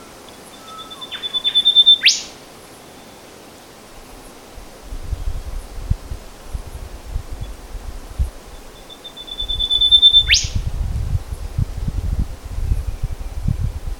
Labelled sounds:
Western Whistler (Pachycephala fuliginosa)
- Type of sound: song
- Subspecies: occidentalis
- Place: Lake McLarty, Western Australia, Australia
- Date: 2017-11-27 14:38